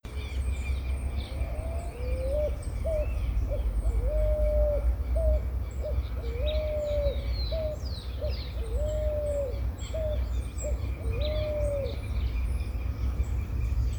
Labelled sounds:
Picazuro Pigeon (Patagioenas picazuro)
- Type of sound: song
- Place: Near Eclusa, Capão do Leão, Rio Grande do Sul, Brazil
- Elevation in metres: 10
- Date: 2019-10-01 08:30